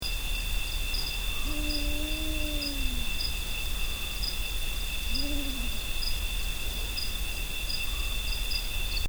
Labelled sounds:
Arabian Eagle-Owl (Bubo milesi)
- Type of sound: song
- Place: Wadi Darbat, Dhofar, Oman
- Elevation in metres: 280
- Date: 2013-11-10 21:00
- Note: A poor recording, but there are currently no other recordings of the song of this distinctive taxon in the database. It is commonly referred to as Arabian Spotted Eagle-Owl, and is a likely split. The scops calling in the background is also generally now regarded as a distinct species, Arabian Scops Owl